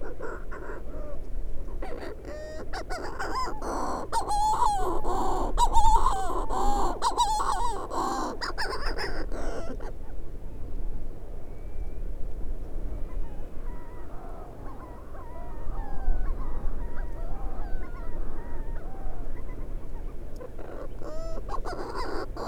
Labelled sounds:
Manx Shearwater (Puffinus puffinus)